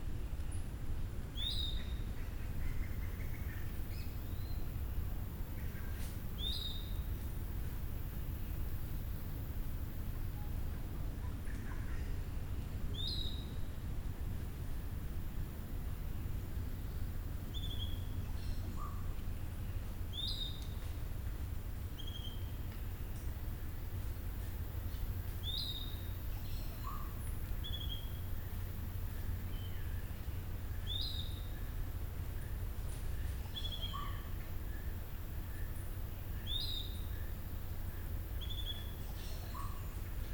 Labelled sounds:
Piratic Flycatcher (Legatus leucophaius)
- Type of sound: song
- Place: Pipeline Road, Soberania National Park, Panama
- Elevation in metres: 70
- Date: 2017-03-21 08:23